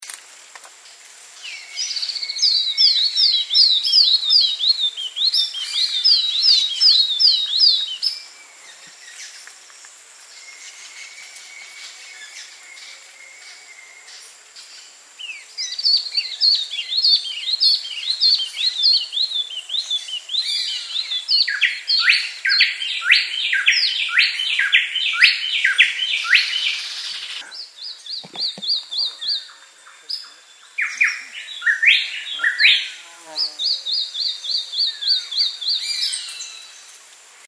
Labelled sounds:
Tropical Gnatcatcher (Polioptila plumbea)
- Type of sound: call, song
- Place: Itacoatiara, State of Amazonas, Brazil
- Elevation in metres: 10
- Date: 2015-09-17 13:30
- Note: Song duet in response to playback from a pair perched about 5m up in Cecropia-dominated second growth edge by field